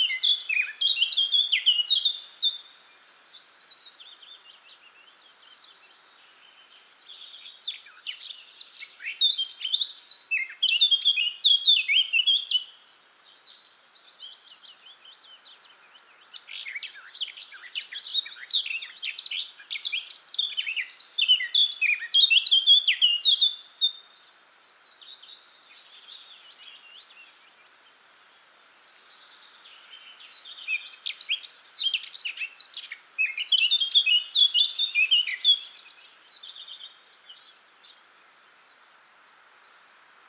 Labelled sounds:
Eurasian Blackcap (Sylvia atricapilla)
- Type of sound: song